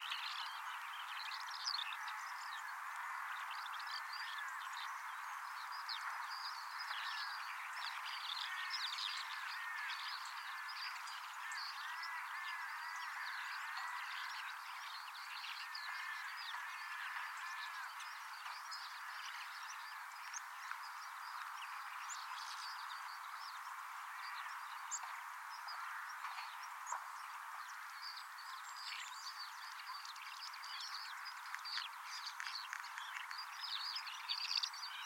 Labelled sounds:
Calandra Lark (Melanocorypha calandra)
- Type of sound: flight call
- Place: Batumi, Adjara, Georgia
- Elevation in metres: 200
- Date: 2015-10-28 10:00